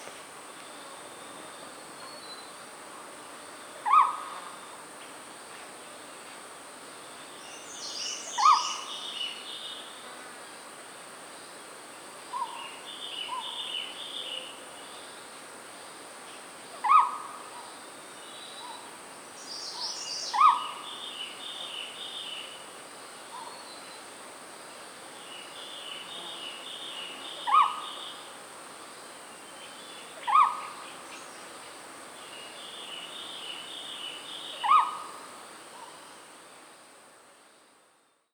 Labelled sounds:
Golden-throated Barbet (Psilopogon franklinii)
- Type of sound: song